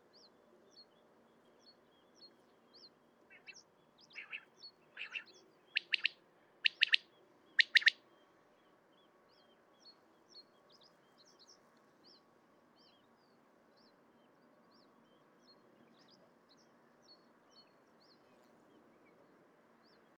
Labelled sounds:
Common Quail (Coturnix coturnix)
- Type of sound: song